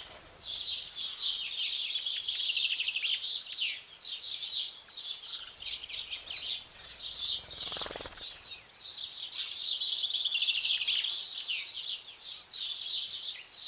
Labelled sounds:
House Sparrow (Passer domesticus)